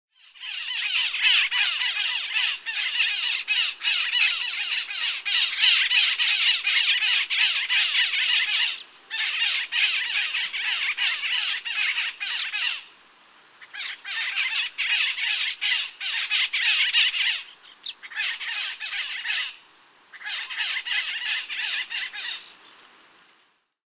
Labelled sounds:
Hartlaub's Babbler (Turdoides hartlaubii)
- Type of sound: call
- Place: Chiengi area, Luapula province, Zambia
- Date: 2016-09-19 16:30